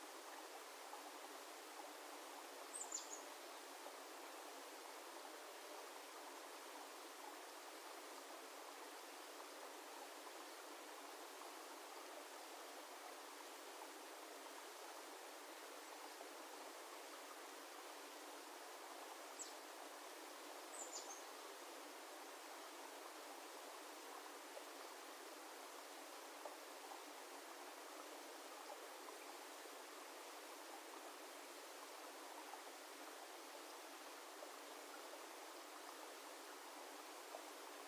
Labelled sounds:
Marsh Tit (Poecile palustris)
- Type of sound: call